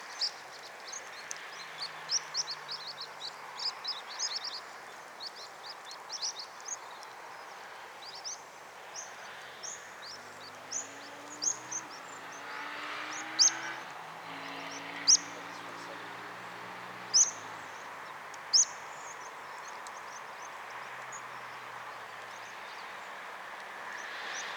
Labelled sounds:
Water Pipit (Anthus spinoletta)
- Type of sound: flight call, migrating bird
- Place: Lège-Cap-Ferret, Gironde, Nouvelle-Aquitaine, France
- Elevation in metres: 10
- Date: 2019-10-27 08:00